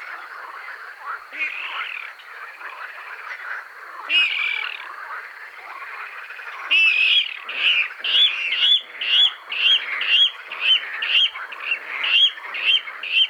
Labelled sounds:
Water Rail (Rallus aquaticus)
- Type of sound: call